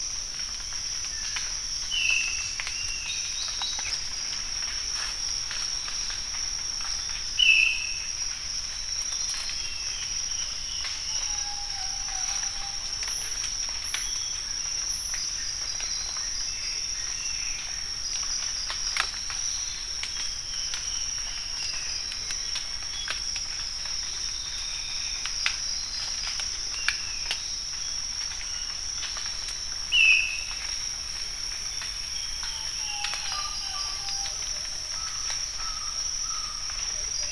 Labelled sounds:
Tschudi's Woodcreeper (Xiphorhynchus chunchotambo)
- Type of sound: call
- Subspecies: napensis
- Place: Gareno Lodge, Napo, Ecuador
- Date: 2006-02-17 08:00
- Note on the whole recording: ID certainty 80%. (Archiv. tape 192 side B track 22 seq. A)